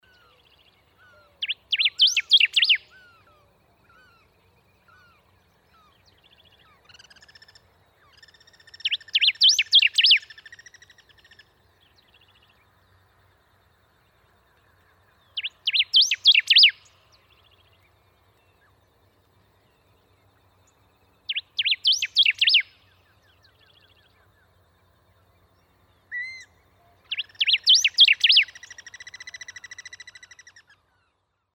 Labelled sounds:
Golden-billed Saltator (Saltator aurantiirostris)
- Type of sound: Song
- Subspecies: aurantiirostris
- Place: Barra do Quaraí, Brazil
- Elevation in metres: 50
- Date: 2004-08-28 09:06